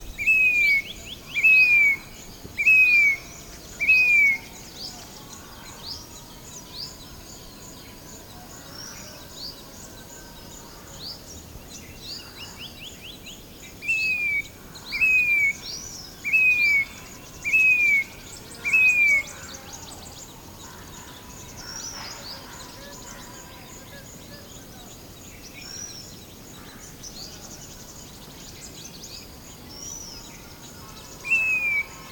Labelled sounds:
Grey-bellied Cuckoo (Cacomantis passerinus)
- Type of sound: call, song
- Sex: male
- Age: adult
- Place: Bhupal housing Colony, Tirupati, Chittoor, Andhra Pradesh, India
- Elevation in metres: 130
- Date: 2020-07-02 13:00